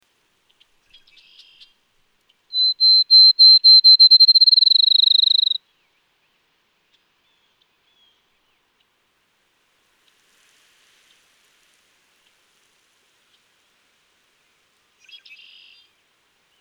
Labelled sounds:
Field Sparrow (Spizella pusilla)
- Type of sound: song
- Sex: male
- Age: adult
- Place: Elsen's Hill, DuPage County, Illinois, United States
- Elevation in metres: 240
- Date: 2021-05-02 08:32
- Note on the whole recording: Singing directly overhead approximately six meters above ground